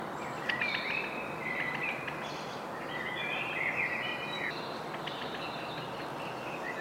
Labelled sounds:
Common Moorhen (Gallinula chloropus)
- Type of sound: call, flight call
- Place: Villebon-sur-Yvette, Essonne, Île-de-France, France
- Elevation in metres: 60
- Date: 2021-03-27 04:30